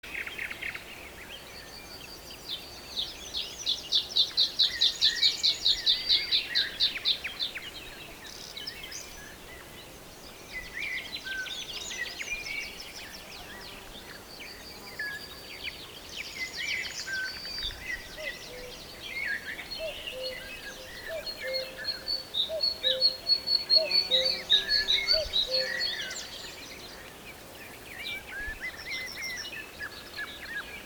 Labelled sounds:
Bluethroat (Luscinia svecica)
- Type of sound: song, imitation: Parus
- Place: Embulatovo, Buinsky District, Republic of Tatarstan, Russian Federation
- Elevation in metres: 90
- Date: 2023-06-17 05:00